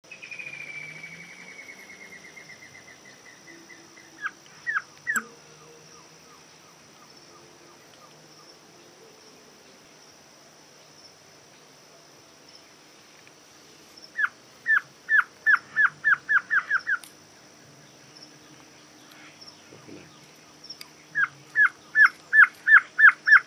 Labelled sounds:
Glossy Antshrike (Sakesphorus luctuosus)
- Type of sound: song
- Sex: male
- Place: Britânia, Goiás, Brazil
- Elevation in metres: 280
- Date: 2018-05-19 8:24